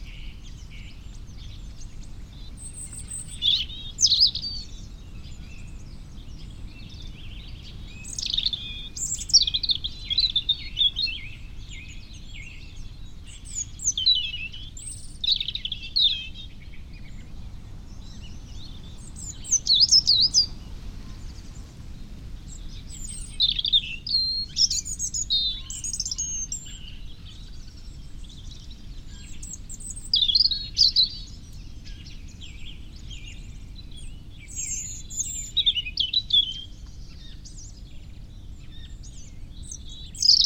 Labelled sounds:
European Robin (Erithacus rubecula)
- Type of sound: song